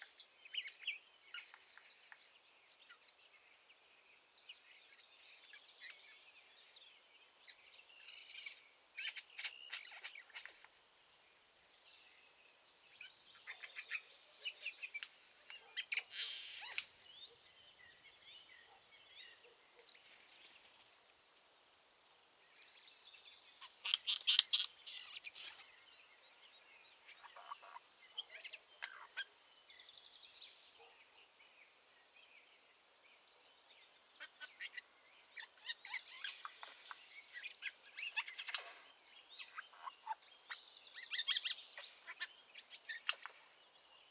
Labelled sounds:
Eurasian Jay (Garrulus glandarius)